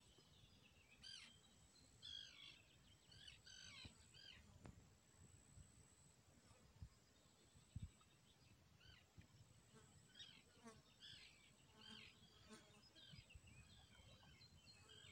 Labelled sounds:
Common Tern (Sterna hirundo)
- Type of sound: call, flight call
- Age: adult
- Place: Oprisavci, Općina Oprisavci, Brodsko-posavska županija, Croatia
- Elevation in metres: 80
- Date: 2020-06-02 10:00